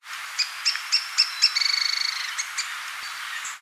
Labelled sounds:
Plumbeous-crowned Tyrannulet (Phyllomyias plumbeiceps)
- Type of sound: song
- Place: Abra Patricia road, San Martín, Peru
- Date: 2007-12-29 11:00
- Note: ID certainty 100%. (Archiv. tape 523 side A track 125 seq. A)